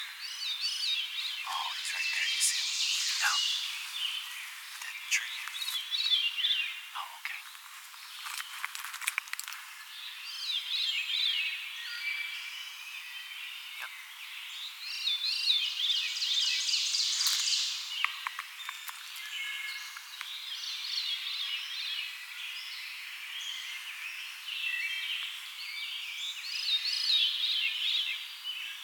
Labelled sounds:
Veery (Catharus fuscescens)
- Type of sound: song
- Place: Hopewell Township, Mercer County, New Jersey, United States
- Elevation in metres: 40
- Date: 2022-05-27 08:30